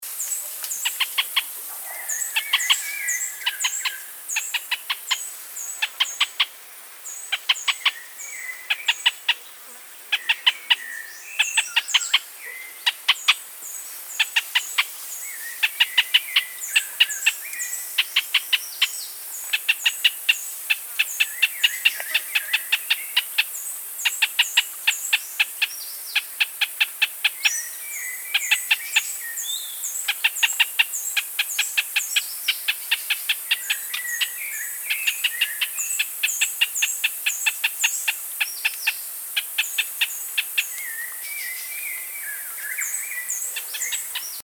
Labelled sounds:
Pinto's Spinetail (Synallaxis infuscata)
- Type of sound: song
- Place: RPPN Frei Caneca, Jaqueira, Pernambuco, Brazil
- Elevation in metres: 400
- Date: 2013-01-11 11:00
- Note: Response to playback from a bird about 1-4m up in edge of humid scrub along grassy slope. Approached to about 3 m of mic, showing well. Possibly a young bird, as some yellow seemed to be at the base of the mandible